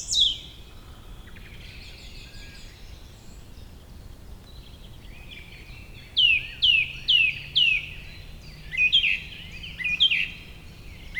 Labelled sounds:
Song Thrush (Turdus philomelos)
- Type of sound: song